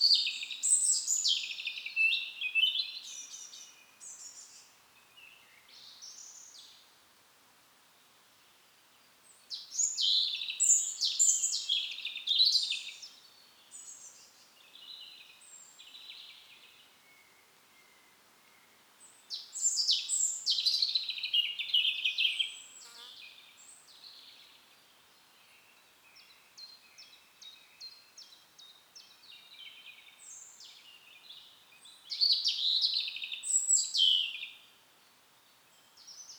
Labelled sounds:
European Robin (Erithacus rubecula)
- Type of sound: song